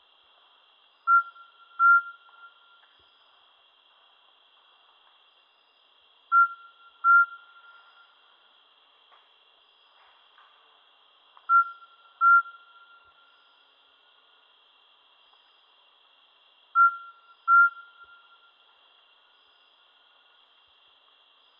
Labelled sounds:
Mountain Scops Owl (Otus spilocephalus)
- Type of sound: song